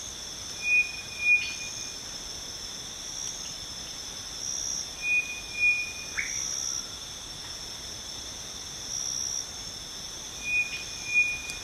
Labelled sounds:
Yellow-bellied Wattle-eye (Platysteira concreta)
- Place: Bekomi, Lemboumbi-Leyou, Haut-Ogooue, Gabon
- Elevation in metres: 700
- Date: 2021-06-29 08:30
- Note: In an old secondary forest